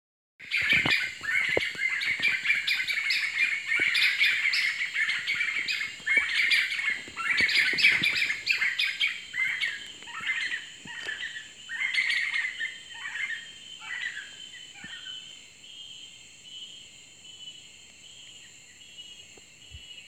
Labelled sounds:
White-fronted Nunbird (Monasa morphoeus)
- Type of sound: call, song
- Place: El Paujil ProAves reserve, Colombia
- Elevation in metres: 240
- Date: 2016-07-23 09:00